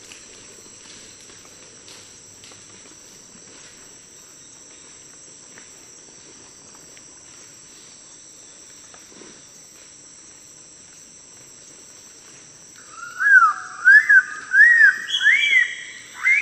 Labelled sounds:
Pale-billed Sicklebill (Drepanornis bruijnii)
- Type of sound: song